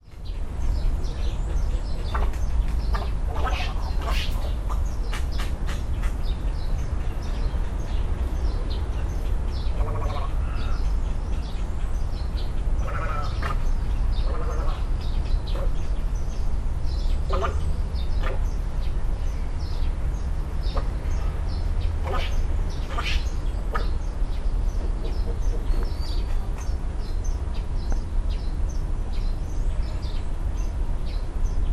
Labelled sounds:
Little Egret (Egretta garzetta)
- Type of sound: call
- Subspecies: garzetta
- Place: Dongbaek Park, Haeundae, Busan, South Korea
- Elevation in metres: 10
- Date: 2014-05-02 09:00
- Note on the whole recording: Calls within a mixed colony